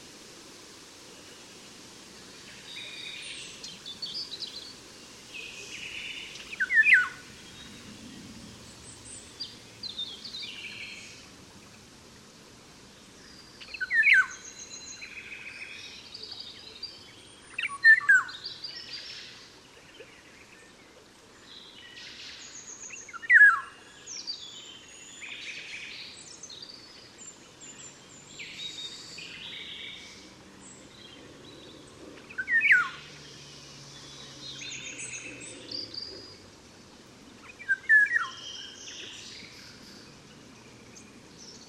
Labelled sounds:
Eurasian Golden Oriole (Oriolus oriolus)
- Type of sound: song